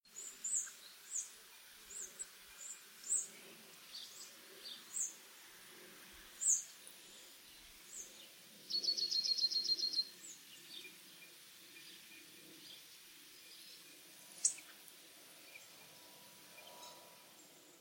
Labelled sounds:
Hawfinch (Coccothraustes coccothraustes)
- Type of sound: call
- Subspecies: coccothraustes
- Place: Les Baraques, Challex, Ain, France
- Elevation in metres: 360
- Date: 2014-10-25 09:00
- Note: Two types of calls